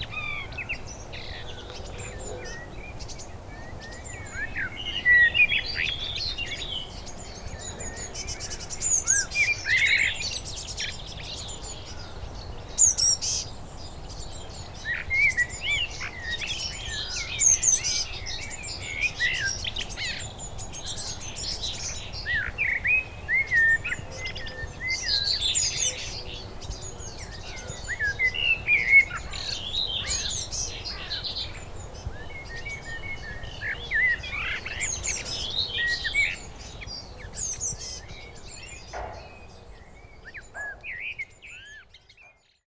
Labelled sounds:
Eurasian Blue Tit (Cyanistes caeruleus)
- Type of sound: call